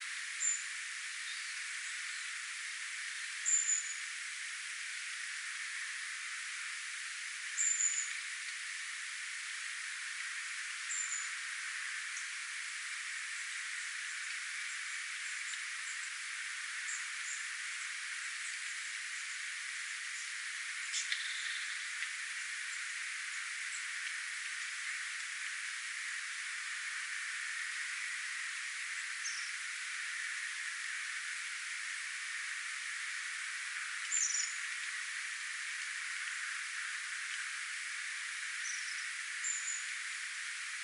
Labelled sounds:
Long-tailed Tit (Aegithalos caudatus)
- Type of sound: call
- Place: Siebentischwald, Augsburg, Bavarian Swabia, Bavaria, Germany
- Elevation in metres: 500
- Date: 2014-10-18 07:30